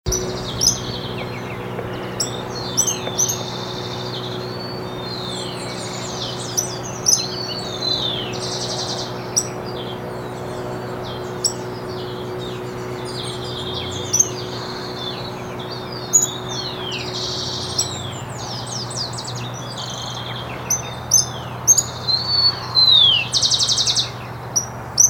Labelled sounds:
Cattle Tyrant (Machetornis rixosa)
- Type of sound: song
- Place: Imbabura: San Miguel Bajo, Lago San Pablo, Ecuador
- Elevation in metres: 2680
- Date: 2020-02-29 11:44